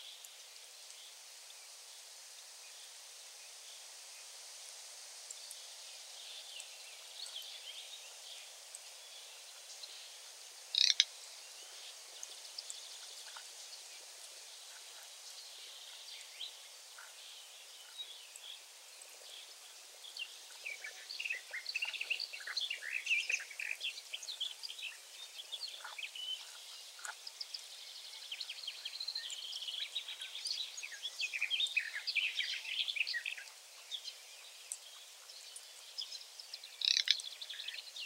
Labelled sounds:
Garganey (Spatula querquedula)
- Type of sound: call